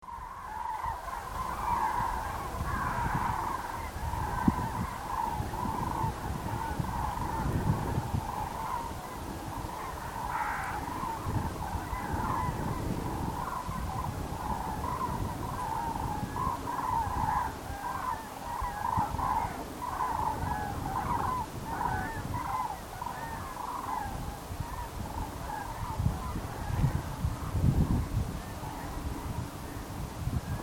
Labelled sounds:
Common Crane (Grus grus)
- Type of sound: flight call
- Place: Črna Vas, Ljubljana, Slovenia
- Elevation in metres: 280
- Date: 2022-02-18 12:00
- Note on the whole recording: Flock: cca 200 birds